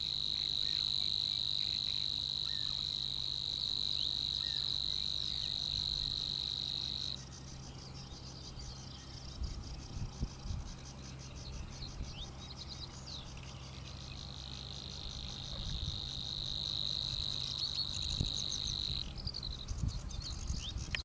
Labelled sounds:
Savi's Warbler (Locustella luscinioides)
- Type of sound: song